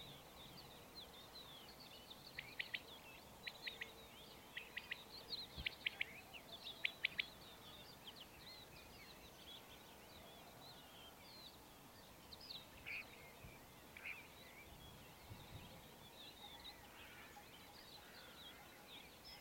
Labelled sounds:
Common Quail (Coturnix coturnix)
- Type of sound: song